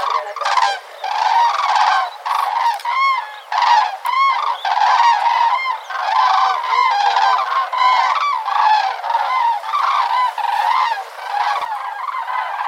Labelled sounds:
Common Crane (Grus grus)
- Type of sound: flight call